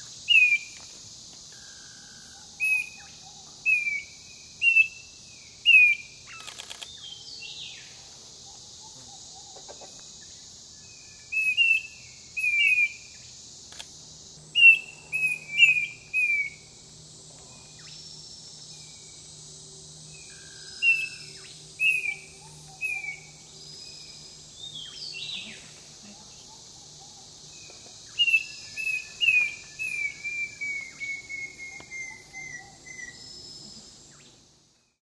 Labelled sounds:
Chestnut-backed Antbird (Poliocrania exsul)
- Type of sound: song